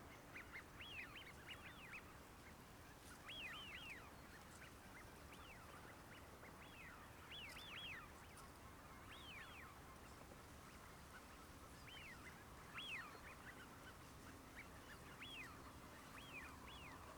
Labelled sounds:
Eurasian Wigeon (Mareca penelope)
- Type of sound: call